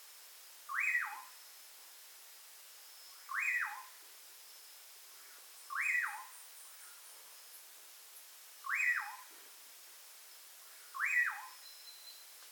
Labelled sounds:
Pauraque (Nyctidromus albicollis)
- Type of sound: song